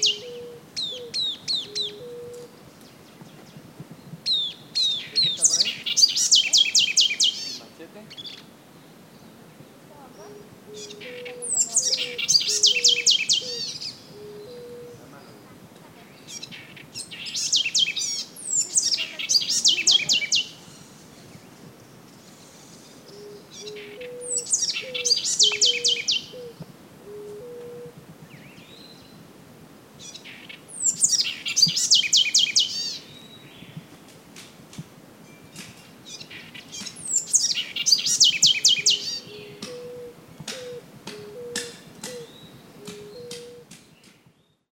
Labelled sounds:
House Wren (Troglodytes aedon)
- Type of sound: song